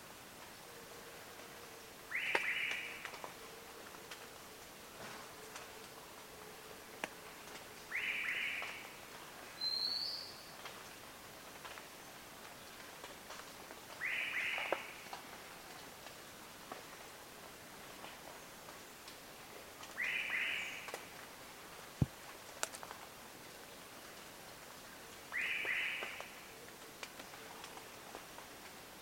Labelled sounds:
Fülleborn's Boubou (Laniarius fuelleborni)
- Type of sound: call